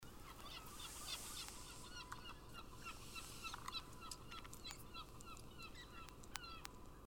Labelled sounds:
Vega Gull (Larus vegae)
- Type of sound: flight call, wings flapping sound
- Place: Dongtan Nature Reserve, Chongming Island, Shanghai, China
- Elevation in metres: 0
- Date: 2023-02-11 08:00